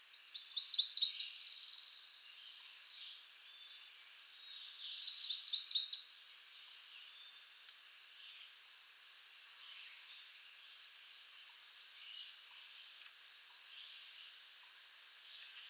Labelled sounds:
American Redstart (Setophaga ruticilla)
- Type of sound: song